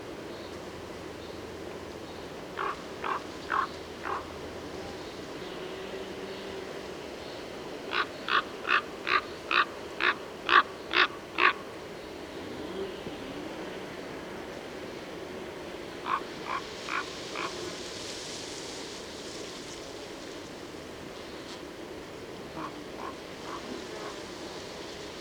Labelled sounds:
Northern Raven (Corvus corax)
- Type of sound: call, flight call
- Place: Prémanon, Jura, Bourgogne Franche-Comté, France
- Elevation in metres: 1200
- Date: 2018-06-27 06:30